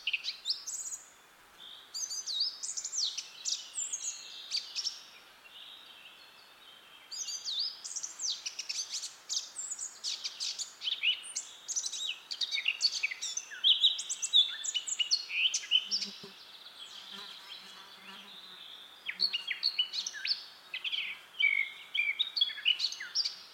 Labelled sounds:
Eurasian Blackcap (Sylvia atricapilla)
- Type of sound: song